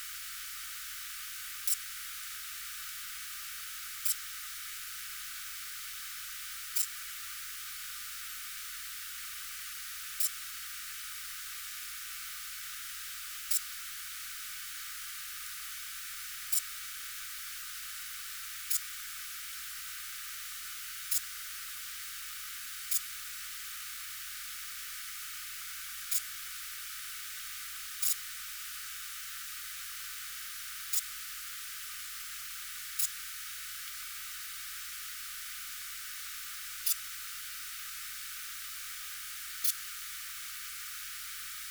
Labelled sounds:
Maquis Bush-cricket (Rhacocleis silvestrii)
- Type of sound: calling song